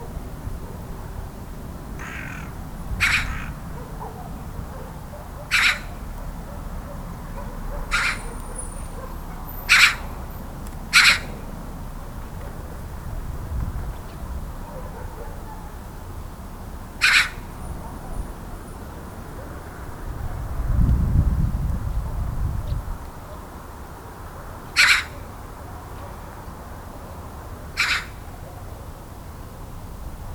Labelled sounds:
Eurasian Magpie (Pica pica)